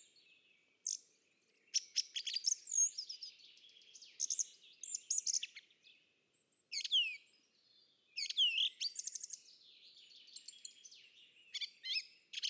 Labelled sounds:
Song Thrush (Turdus philomelos)
- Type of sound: song